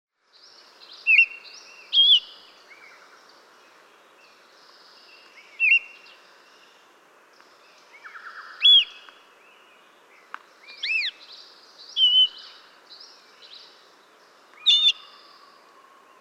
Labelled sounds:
Austral Thrush (Turdus falcklandii)
- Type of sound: song
- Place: PN Puyehue-Aguas Calientes, X Región, Chile
- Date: 2018-12-04 07:00